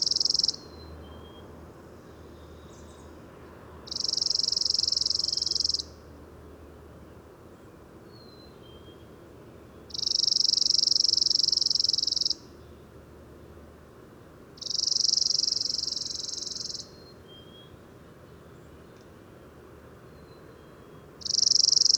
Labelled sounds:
Chipping Sparrow (Spizella passerina)
- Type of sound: song